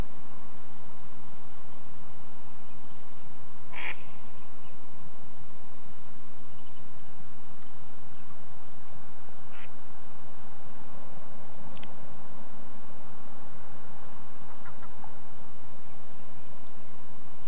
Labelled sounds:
Mallard (Anas platyrhynchos)
- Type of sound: nocturnal flight call
- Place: Derrynafinnia, County Cork, Ireland
- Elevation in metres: 0
- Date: 2021-07-12 00:00